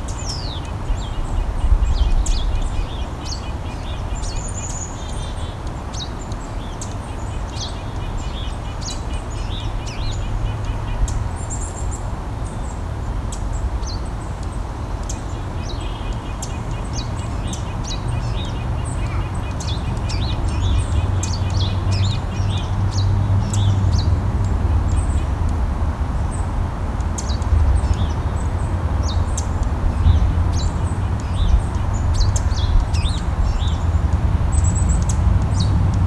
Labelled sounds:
Hutton's Vireo (Vireo huttoni)